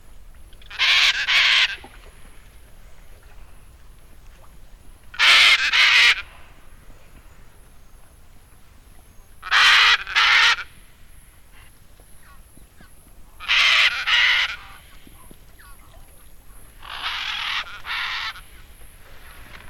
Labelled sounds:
Scarlet Macaw (Ara macao)
- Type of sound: call
- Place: Rio Sarare/Rio Burguita, Apure 0 -, Venezuela
- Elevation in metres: 100
- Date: 1996-12-31 06:00